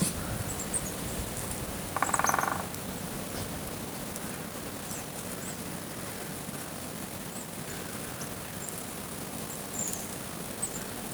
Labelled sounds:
Great Spotted Woodpecker (Dendrocopos major)
- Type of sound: drumming